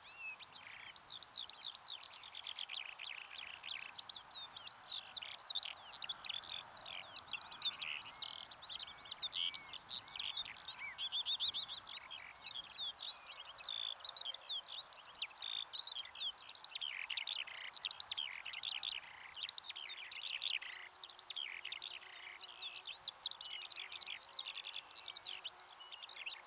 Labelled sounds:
Eurasian Skylark (Alauda arvensis)
- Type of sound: song